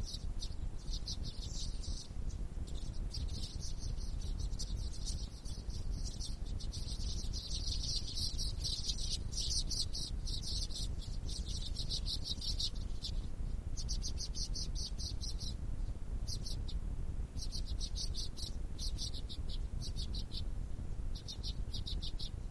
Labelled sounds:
Pied Kingfisher (Ceryle rudis)